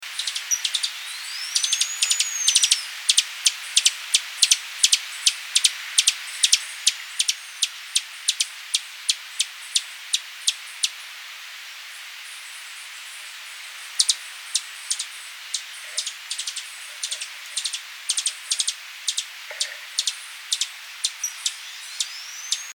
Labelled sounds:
White-eared Hummingbird (Basilinna leucotis)
- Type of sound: call
- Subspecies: leucotis
- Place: Carretera 175, Oaxaca-Tuxtepec-km73.5, Oaxaca, Mexico
- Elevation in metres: 1400
- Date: 2015-04-02 12:10